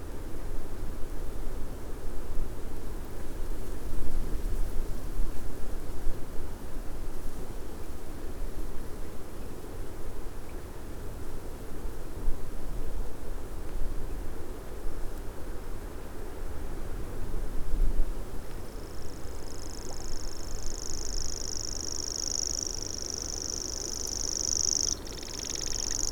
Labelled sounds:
Common Grasshopper Warbler (Locustella naevia)
- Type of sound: song